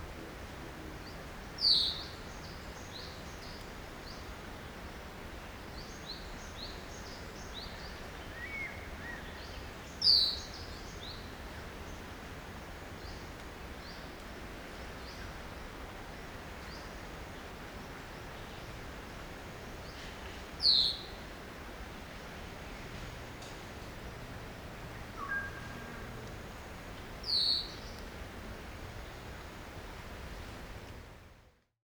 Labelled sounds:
Blue Whistling Thrush (Myophonus caeruleus)
- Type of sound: call